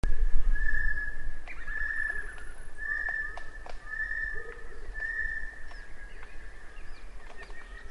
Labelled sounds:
Little Tinamou (Crypturellus soui)
- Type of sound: song
- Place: Estancia Bello Horizonte, 20 km N Puerto Maldonado, Madre de Dios, Peru
- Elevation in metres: 220
- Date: 2011-08-24 05:27
- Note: Truncated - missed the beginning of the sequence. Habitat is forested bluff overlooking marshy palm forest